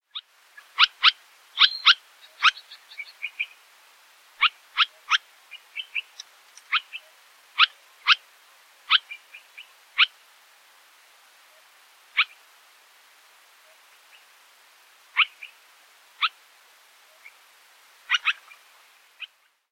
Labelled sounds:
Dark-capped Bulbul (Pycnonotus tricolor)
- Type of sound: call
- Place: Sibuya Private Reserve, Port Alfred, Western District, Eastern Cape, South Africa
- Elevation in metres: 40
- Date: 2021-06-07 09:10
- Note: Calling from the edge of valley bush